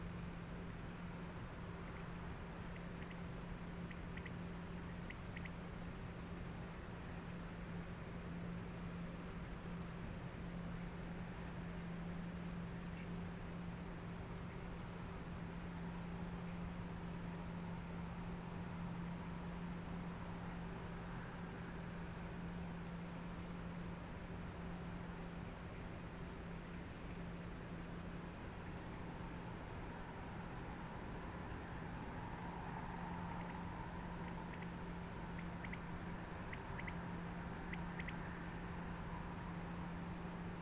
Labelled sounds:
Common Quail (Coturnix coturnix)
- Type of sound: flight call, nocturnal flight call
- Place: Mecklenburg-Vorpommern (near Greifswald), Mecklenburg-Vorpommern, Germany
- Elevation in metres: 0
- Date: 2019-08-04 03:30